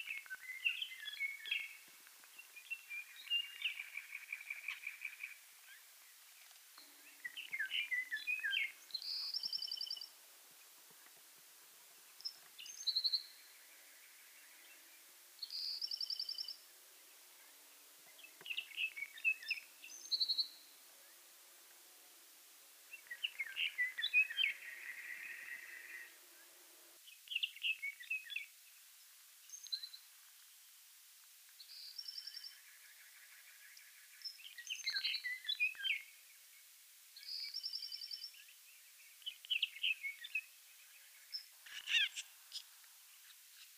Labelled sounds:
Scott's Oriole (Icterus parisorum)